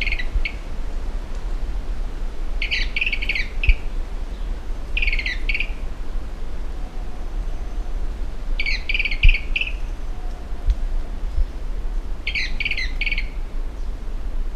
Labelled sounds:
Wied's Tyrant-Manakin (Neopelma aurifrons)
- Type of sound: song